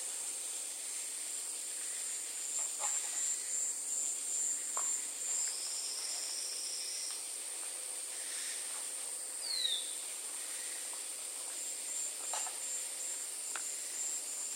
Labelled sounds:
Wire-tailed Manakin (Pipra filicauda)
- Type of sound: call